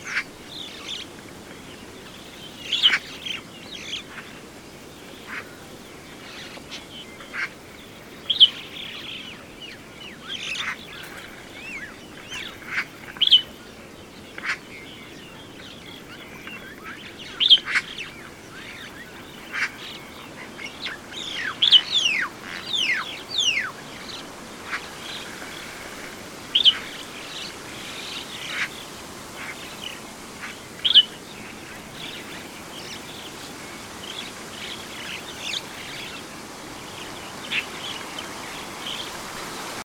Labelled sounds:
Crested Myna (Acridotheres cristatellus)
- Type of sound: call
- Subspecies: cristatellus
- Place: Hong Kong, North District, New Territories, China
- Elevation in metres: 5
- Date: 2013-11-09 14:36